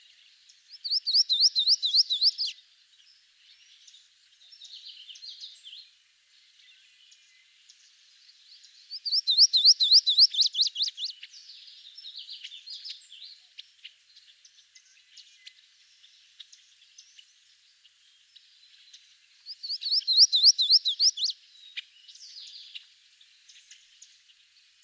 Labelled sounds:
Cinnamon-rumped Seedeater (Sporophila torqueola)
- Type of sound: song
- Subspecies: atriceps
- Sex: male
- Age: adult
- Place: Paredones, Ahome, Sinaloa, Mexico
- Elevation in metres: 0
- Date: 2020-07-01 09:30
- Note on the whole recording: wildtronics mono. amplified tascam Dr05